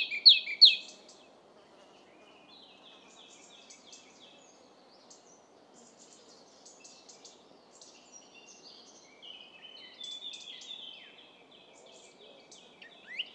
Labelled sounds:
Eurasian Blackcap (Sylvia atricapilla)
- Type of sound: song